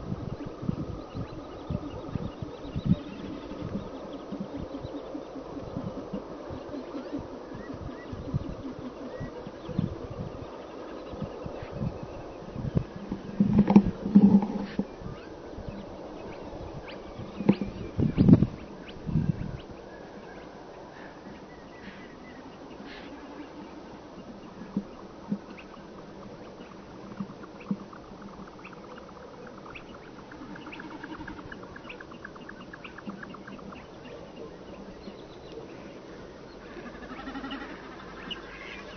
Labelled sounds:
Jack Snipe (Lymnocryptes minimus)
- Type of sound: song